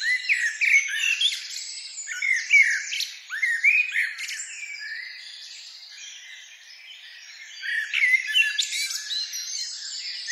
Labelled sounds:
Common Blackbird (Turdus merula)
- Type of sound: song